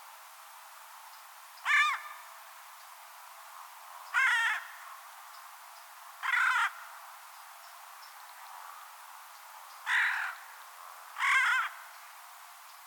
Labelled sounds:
Carrion Crow (Corvus corone)
- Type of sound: call